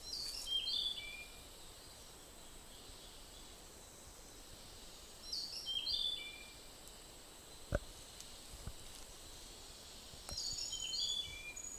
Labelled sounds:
Black-headed Nightingale-Thrush (Catharus mexicanus)
- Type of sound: song
- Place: Costa Rica TCU Research Station, Costa Rica
- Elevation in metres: 750
- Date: 2011-05-19 10:00